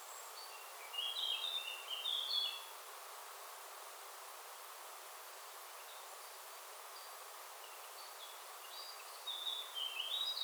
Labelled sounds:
Eurasian Blackcap (Sylvia atricapilla)